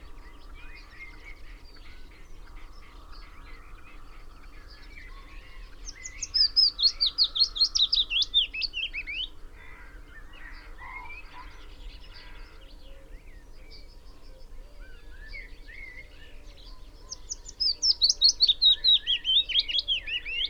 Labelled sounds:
Willow Warbler (Phylloscopus trochilus)
- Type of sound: song